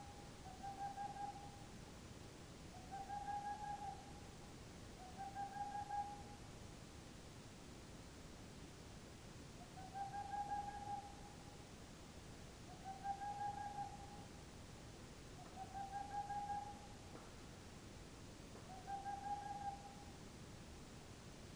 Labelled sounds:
Boreal Owl (Aegolius funereus)
- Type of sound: song